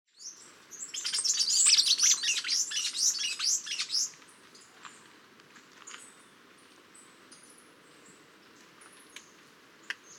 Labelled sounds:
Yellow-green Brushfinch (Atlapetes luteoviridis)